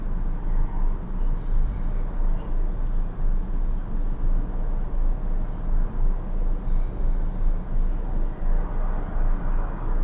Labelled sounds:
Redwing (Turdus iliacus)
- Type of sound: nocturnal flight call
- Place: Pihlajamäki, Helsinki, Uusimaa, Finland
- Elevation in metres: 40
- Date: 2021-08-30 23:54